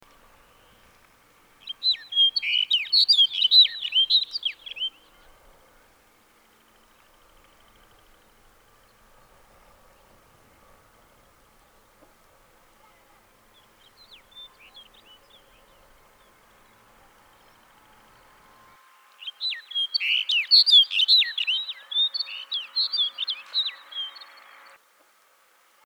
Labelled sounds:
Snow Bunting (Plectrophenax nivalis)
- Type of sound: song
- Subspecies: nivalis
- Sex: male
- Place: Point Barrow (base of) North Slope, Alaska, United States
- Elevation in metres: 0
- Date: 2015-06-14 14:57